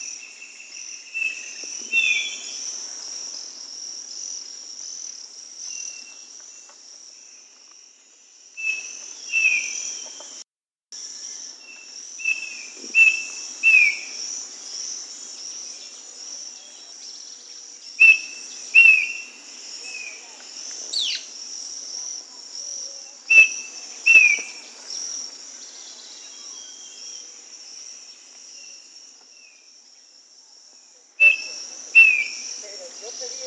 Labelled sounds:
Chestnut-backed Antbird (Poliocrania exsul)
- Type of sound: song
- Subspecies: maculifer
- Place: Humedal de Yalare, south of San Lorenzo, Esmeraldas, Ecuador
- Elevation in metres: 30
- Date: 2001-04-07 00:00